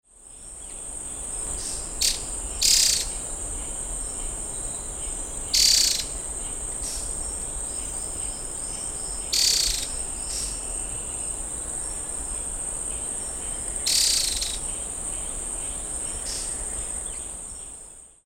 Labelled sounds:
Spotted Antbird (Hylophylax naevioides)
- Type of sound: call
- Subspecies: naevioides
- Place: Esmeraldas: Corriente Grande, Río Guaduero, Ecuador
- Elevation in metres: 200
- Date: 2001-04-30
- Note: Moore et al. 2013: Bird Sounds of Ecuador DVD Family group. Edited